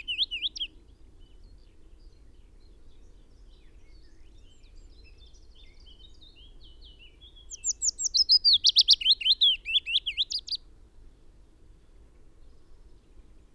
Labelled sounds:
Willow Warbler (Phylloscopus trochilus)
- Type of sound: song